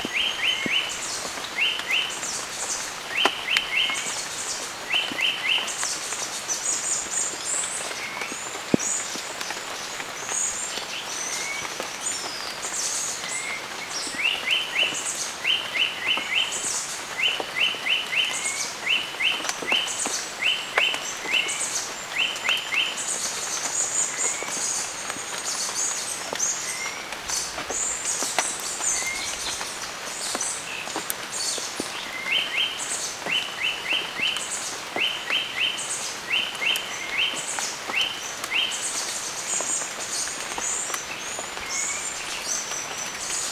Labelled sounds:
Ochre-breasted Tanager (Chlorothraupis stolzmanni)
- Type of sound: song